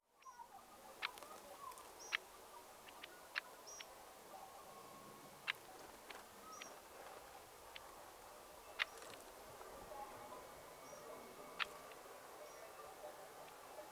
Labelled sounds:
Bluethroat (Luscinia svecica)
- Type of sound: call, Juvenile call
- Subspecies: azuricollis
- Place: Villablino (near La Cueta), León, Castilla y León, Spain
- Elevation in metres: 1500
- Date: 2023-07-23 21:30